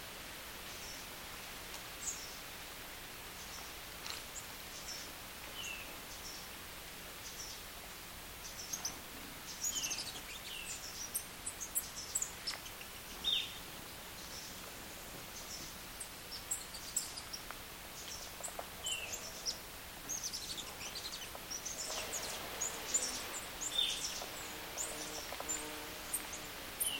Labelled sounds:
Buff-tailed Coronet (Boissonneaua flavescens)
- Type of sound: call
- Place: Sonsón, Antioquia, Vereda San Francisco, Cerro de las Palomas, Páramo de Sonsón, Colombia
- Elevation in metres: 2800
- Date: 2010-01-06 07:30
- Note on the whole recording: Ref: OHM067B 0746.Dos individuos en persecución en robledal en estrato medio. Distancia de 10 m al microfono